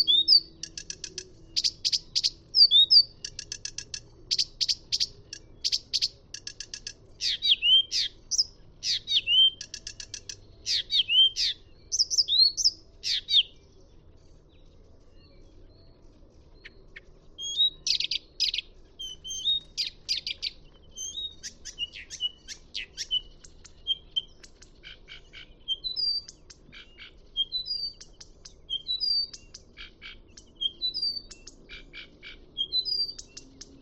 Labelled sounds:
Blyth's Reed Warbler (Acrocephalus dumetorum)
- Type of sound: song